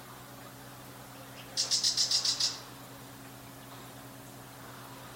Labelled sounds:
Sardinian Warbler (Curruca melanocephala)
- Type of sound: call
- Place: Praia Dona Ana (near Lagos), Faro, Portugal
- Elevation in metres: 0
- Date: 2022-08-29 07:52